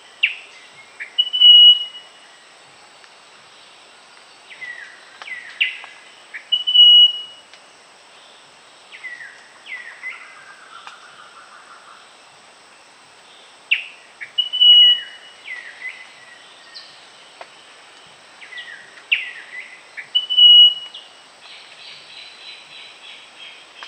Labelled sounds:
Blackcap Illadopsis (Illadopsis cleaveri)
- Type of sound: song